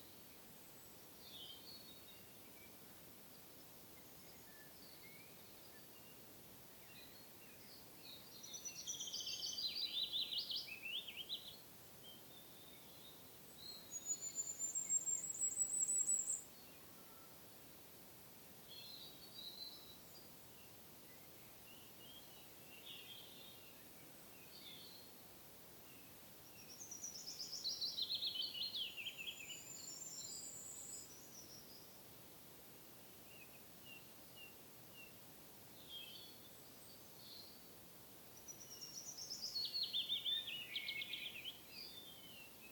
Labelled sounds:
Common Firecrest (Regulus ignicapilla)
- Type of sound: song